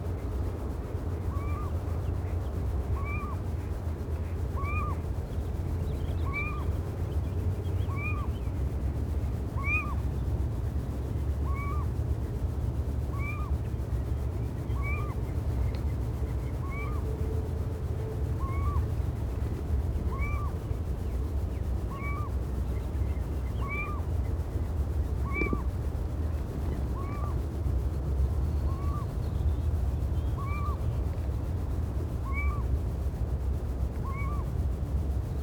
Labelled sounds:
Little Owl (Athene noctua)
- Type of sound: call